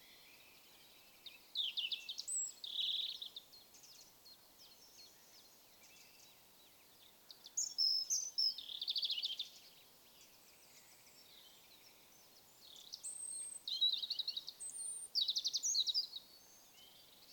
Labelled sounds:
European Robin (Erithacus rubecula)
- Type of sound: song